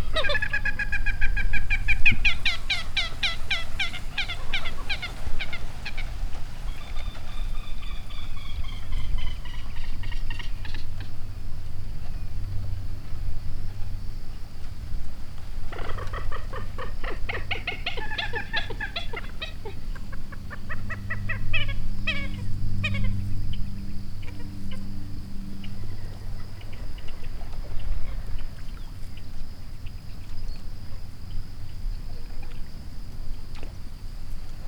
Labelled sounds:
Common Gallinule (Gallinula galeata)
- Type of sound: call